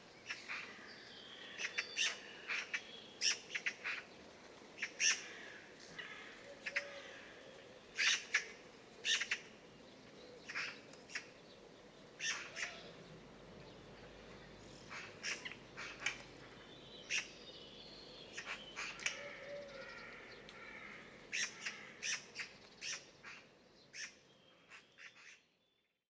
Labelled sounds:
Eurasian Magpie (Pica pica)
- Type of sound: call